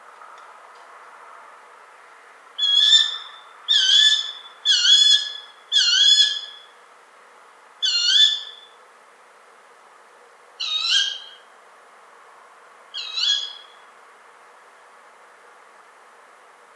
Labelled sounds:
Tawny Owl (Strix aluco)
- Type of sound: call, subsong
- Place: Fribourg, Sense, Freiburg, Switzerland
- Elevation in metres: 700
- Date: 2023-10-29 04:00
- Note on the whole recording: Highpass-filtered